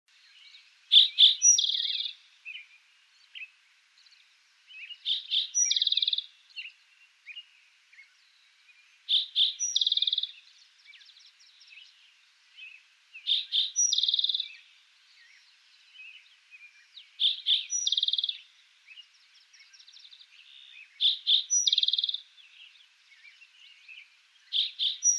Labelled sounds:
Spotted Towhee (Pipilo maculatus)
- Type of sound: song
- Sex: male
- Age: adult
- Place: Kingston Canyon, Toiyabe Range, Nevada, United States
- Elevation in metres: 2100
- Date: 2018-06-06 04:54
- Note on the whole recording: not seen; singing from inside pinyons; went quiet at end of first segment; some change in song type toward the end of first segment; interval shortened at 3:25 for a little more from probably the same individual 8 minutes later; not sure about subspecies (curtatus vs. montanus)